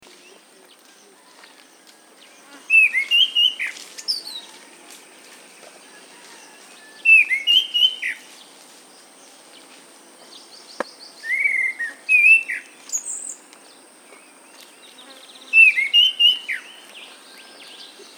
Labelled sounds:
Orange-sided Thrush (Geokichla peronii)
- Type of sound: song
- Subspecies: audacis
- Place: south of Tepa, Babar, Maluku, Indonesia
- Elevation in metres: 10
- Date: 2013-10-27 07:25
- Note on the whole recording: Similar location to XC161457, but 300+m distant and definitely a different bird